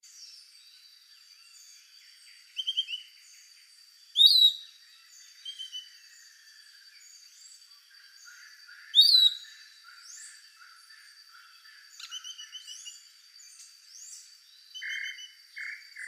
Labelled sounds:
Piratic Flycatcher (Legatus leucophaius)
- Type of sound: call
- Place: Reserva Ecológica de Guapi Açu (REGUA), RJ, Brazil
- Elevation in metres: 30
- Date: 2015-11-01 06:40